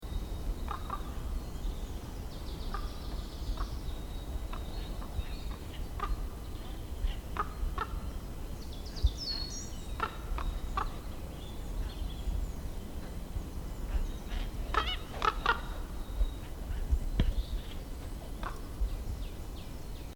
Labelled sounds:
Northern Raven (Corvus corax)
- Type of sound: alarm call
- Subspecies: corax
- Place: Spanderswoud, Netherlands
- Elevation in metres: 0
- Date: 2010-04-06 13:00
- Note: Raven chasing away a Buzzard near its nesting site. I initially thought the Raven was making the soft croaking sounds too but later learned, as I watched 2 Buzzards displaying, that the Buzzard was making those particular sounds